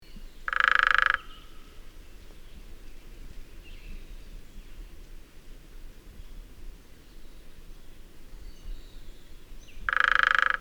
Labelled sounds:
Arizona Woodpecker (Leuconotopicus arizonae)
- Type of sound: drumming
- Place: Cave Creek, Cochise Co., Arizona, United States
- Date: 2009-05-23 06:00